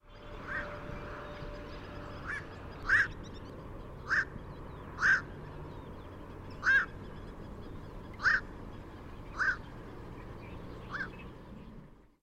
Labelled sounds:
Black-crowned Night Heron (Nycticorax nycticorax)
- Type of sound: call
- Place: Cairo, Egypt
- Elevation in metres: 10
- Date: 2010-05-10 07:00